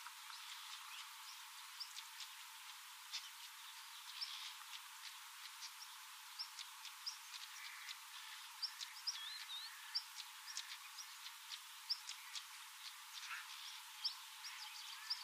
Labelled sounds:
European Stonechat (Saxicola rubicola)